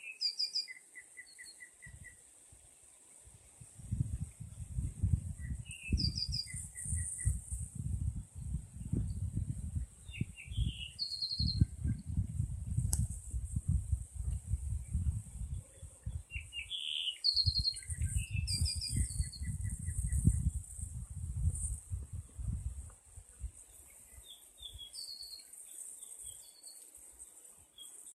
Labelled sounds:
Apapane (Himatione sanguinea)
- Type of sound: song